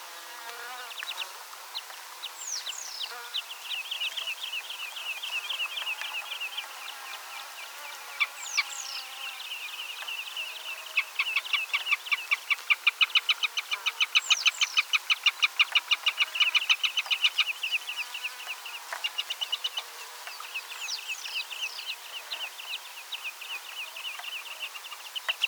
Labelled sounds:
Wood Sandpiper (Tringa glareola)
- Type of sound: song